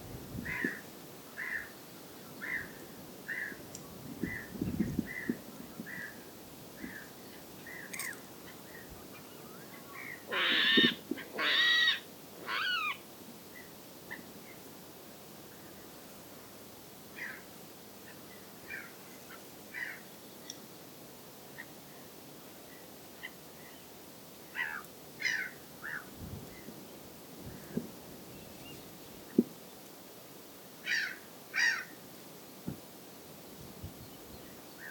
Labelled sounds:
Water Rail (Rallus aquaticus)
- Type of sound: call